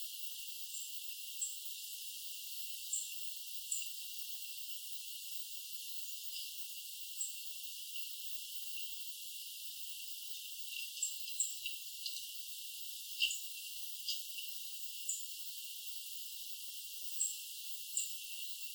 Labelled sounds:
Song Thrush (Turdus philomelos)
- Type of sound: call